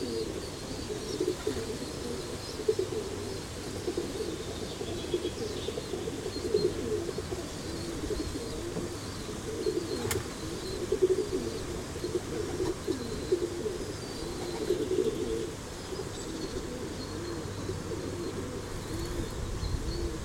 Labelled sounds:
Rock Dove (Columba livia)